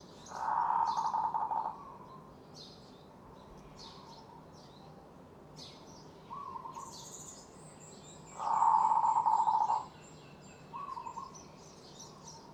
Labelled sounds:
Zebra Dove (Geopelia striata)
- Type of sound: call
- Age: adult
- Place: Grand Gaube, Rivière du Rempart District, Mauritius
- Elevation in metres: 10
- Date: 2023-09-15 06:30
- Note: purring call from bird sitting on balcony